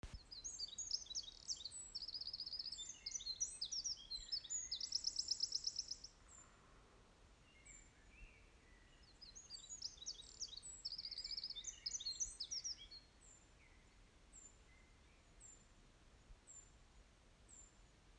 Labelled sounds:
Eurasian Wren (Troglodytes troglodytes)
- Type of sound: song
- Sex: male
- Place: Uppsala, Uppsala län, Sweden
- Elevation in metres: 40
- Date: 2020-03-28 05:43